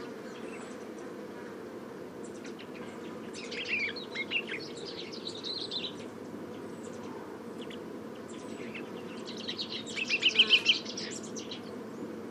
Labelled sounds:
Common Chaffinch (Fringilla coelebs)
- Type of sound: subsong